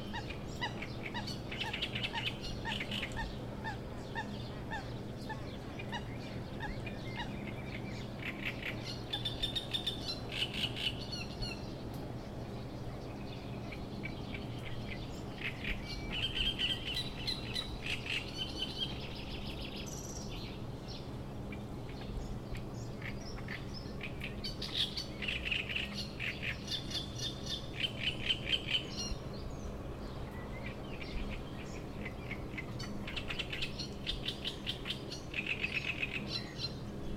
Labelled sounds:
Great Reed Warbler (Acrocephalus arundinaceus)
- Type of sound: song